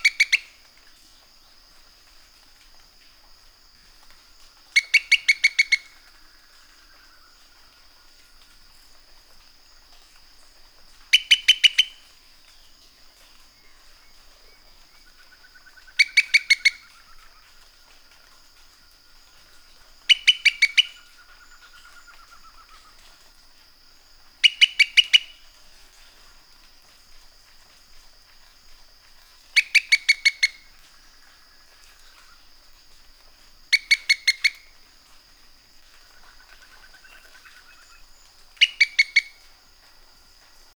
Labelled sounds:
White-eyed Tody-Tyrant (Hemitriccus zosterops)
- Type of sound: call